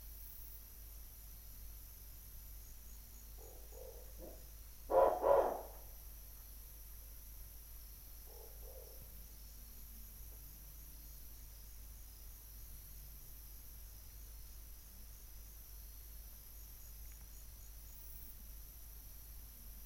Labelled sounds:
Chaco Owl (Strix chacoensis)
- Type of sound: song
- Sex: female, male
- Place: Parque Nacional Teniente Enciso, Boqueron, Paraguay
- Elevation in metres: 255
- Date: 2012-05-31 18:16
- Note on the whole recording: Distance to mic. 15m (nearest individual, presumed female). Male distantly audible at c.100m. Natural countersinging of pair, same birds as XC114070